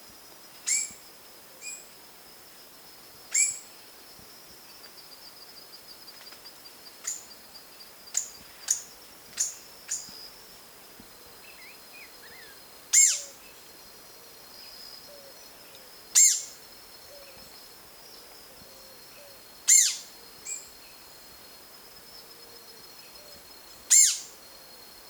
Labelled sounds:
Black-throated Grosbeak (Saltator fuliginosus)
- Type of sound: call, flight call, song
- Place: Parque Estadual Lago Azul, campo mourao, paraná, Brazil
- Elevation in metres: 700
- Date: 2014-06-21 16:30